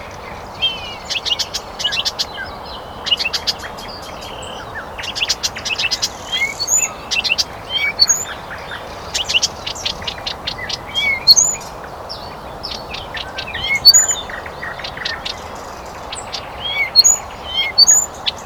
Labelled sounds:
Blyth's Reed Warbler (Acrocephalus dumetorum)
- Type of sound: song